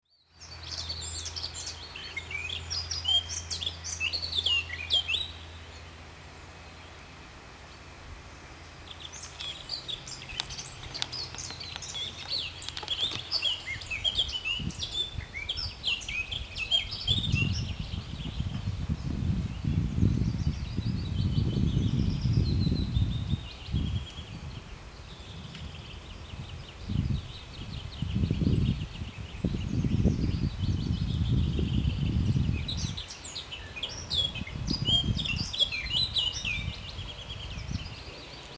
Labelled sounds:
Eurasian Blackcap (Sylvia atricapilla)
- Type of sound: song
- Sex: male
- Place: Falun, Falun Municipality, Dalarnas län, Sweden
- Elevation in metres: 110
- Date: 2018-05-16 10:00